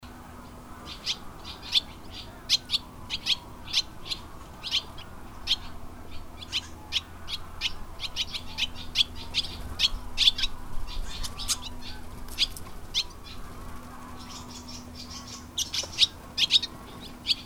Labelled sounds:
Barn Swallow (Hirundo rustica)
- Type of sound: call, song
- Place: Tiszacsege, Balmazújvárosi, Hajdú-Bihar, Hungary
- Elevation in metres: 80
- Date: 2016-08-27 13:30